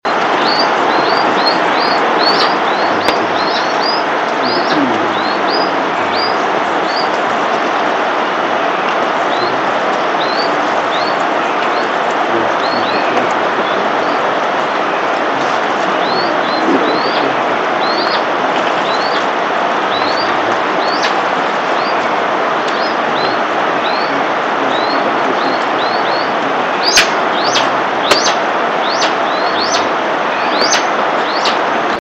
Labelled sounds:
Sickle-winged Guan (Chamaepetes goudotii)
- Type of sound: call
- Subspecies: fagani
- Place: Paz de las Aves, Pichincha, Ecuador
- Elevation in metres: 1950
- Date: 2010-02-12 7:50
- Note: Several including juveniles eating bananas